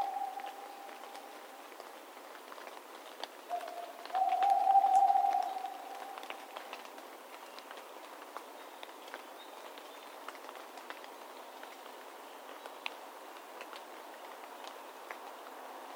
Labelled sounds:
Tawny Owl (Strix aluco)
- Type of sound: song